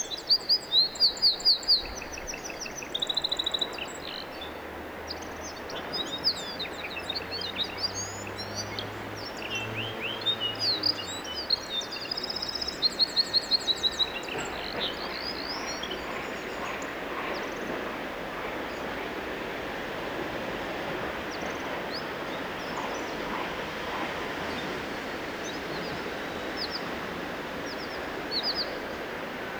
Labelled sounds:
Atlantic Canary (Serinus canaria)
- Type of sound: song